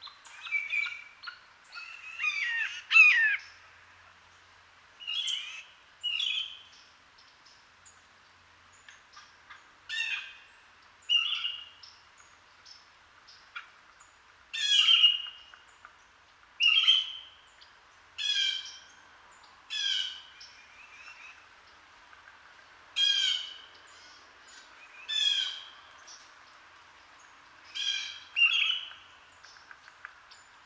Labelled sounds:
Blue Jay (Cyanocitta cristata)
- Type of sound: call